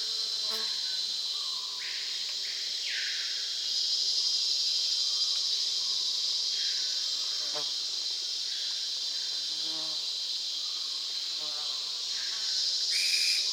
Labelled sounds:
Snethlage's Tody-Tyrant (Hemitriccus minor)
- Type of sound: song